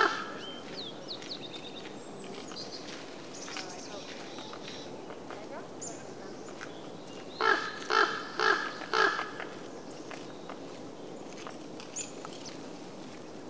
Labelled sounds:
Northern Raven (Corvus corax)
- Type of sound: call